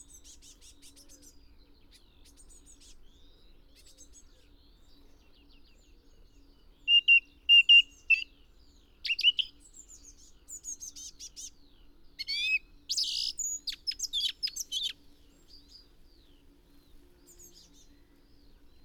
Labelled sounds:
Song Thrush (Turdus philomelos)
- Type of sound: song